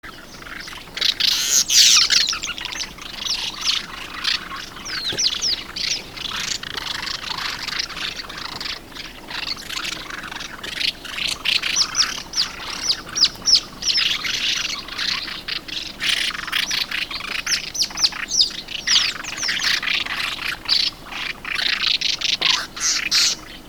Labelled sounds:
Siberian House Martin (Delichon lagopodum)
- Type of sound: flight call
- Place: Khonuu, Momskiy Natsional'nyy Ulus, Respublika Sakha (Yakutiya), Russian Federation
- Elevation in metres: 200
- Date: 2021-06-07 06:00